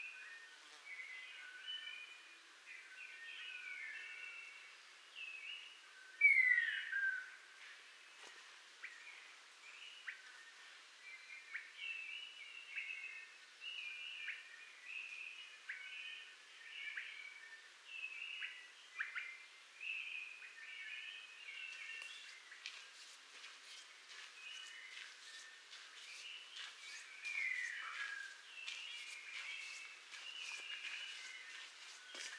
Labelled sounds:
Long-tailed Manakin (Chiroxiphia linearis)
- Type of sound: call